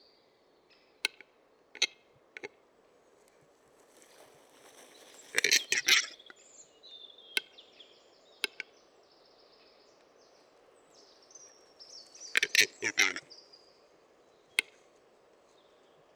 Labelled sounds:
Western Capercaillie (Tetrao urogallus)
- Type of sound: song